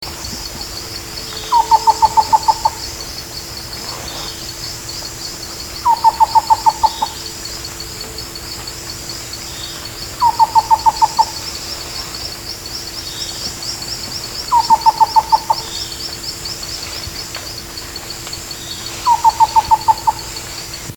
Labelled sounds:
White-lored Antpitta (Hylopezus fulviventris)
- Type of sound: song
- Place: Kapawi Lodge, 170km SE Puyo, Pastaza Province, Ecuador
- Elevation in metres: 260
- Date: 2001-04-08 11:00